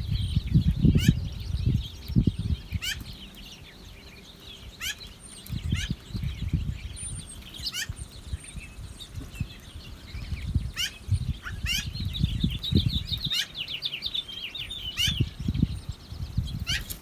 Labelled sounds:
House Finch (Haemorhous mexicanus)